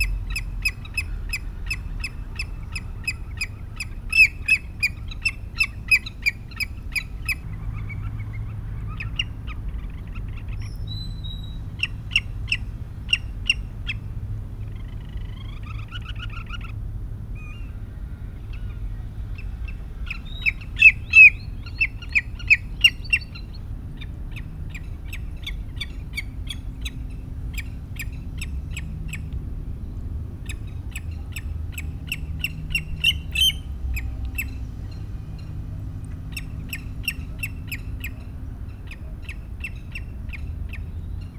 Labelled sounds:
Willet (Tringa semipalmata)